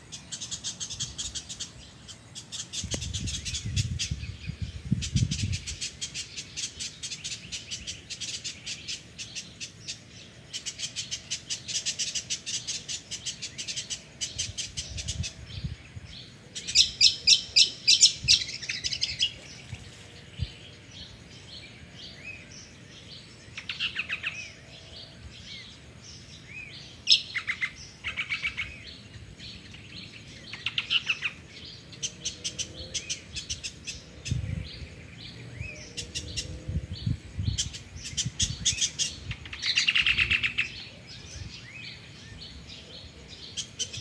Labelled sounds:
Brown Honeyeater (Lichmera indistincta)
- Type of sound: dawn song